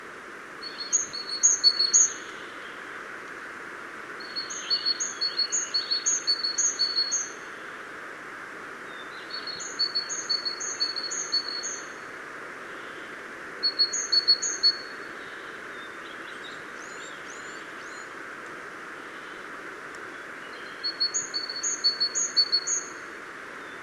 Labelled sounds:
Great Tit (Parus major)
- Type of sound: song
- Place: Dividal, Målselv, Troms, Norway
- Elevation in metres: 420
- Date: 2012-06-18 07:00
- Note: zoom H4n